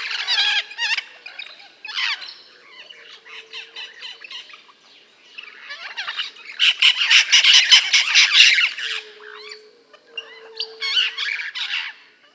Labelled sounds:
White-fronted Amazon (Amazona albifrons)
- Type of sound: call